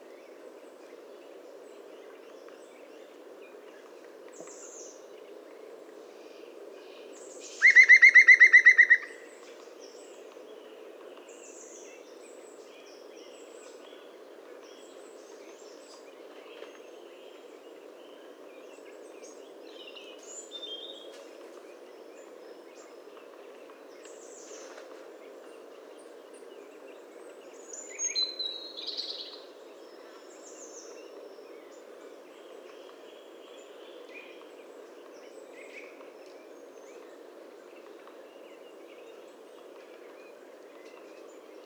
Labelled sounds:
Iberian Green Woodpecker (Picus sharpei)
- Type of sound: song